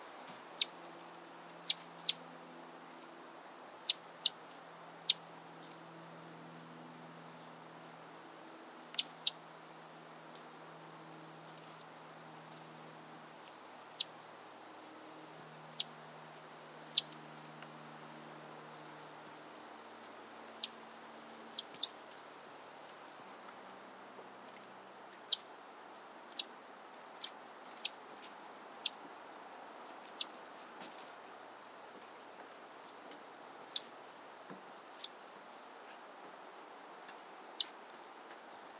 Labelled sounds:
Sedge Wren (Cistothorus stellaris)
- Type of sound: call
- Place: Tarkiln Bayou Preserve SP, Pensacola, Escambia County, Florida, United States
- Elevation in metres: 0
- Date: 2014-02-02 13:00
- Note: Calling from dense vegetation